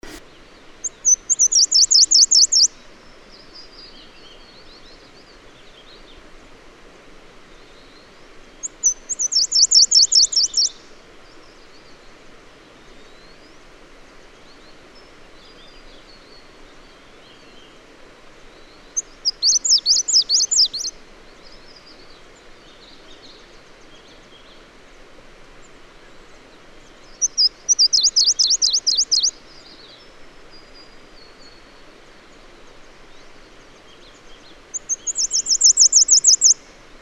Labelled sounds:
Claudia's Leaf Warbler (Phylloscopus claudiae)
- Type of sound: song
- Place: Longcanggou, Yingjing, Sichuan, China
- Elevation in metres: 1800
- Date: 2014-06-08 08:00
- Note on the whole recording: See Birding Asia 14 (2010):59-67. Typically claudiae has moderate to rapid trills compared to reguloides and goodsoni